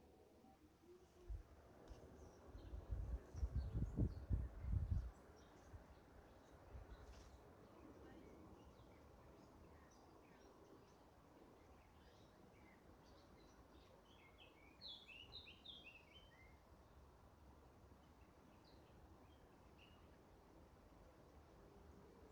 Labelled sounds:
Eurasian Blackcap (Sylvia atricapilla)
- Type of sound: song